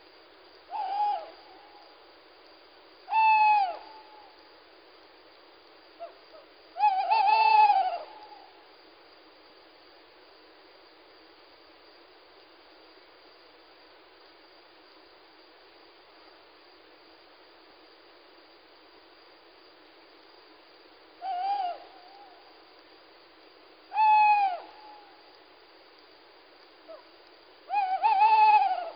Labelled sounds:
Tawny Owl (Strix aluco)